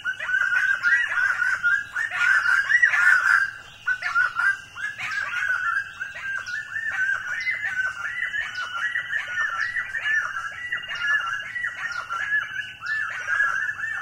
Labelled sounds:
Black-fronted Wood Quail (Odontophorus atrifrons)
- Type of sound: song